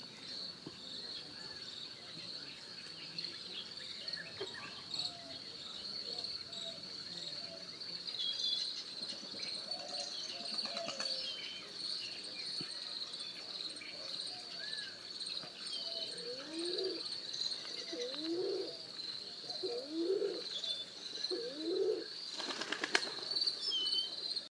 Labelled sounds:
Band-tailed Pigeon (Patagioenas fasciata)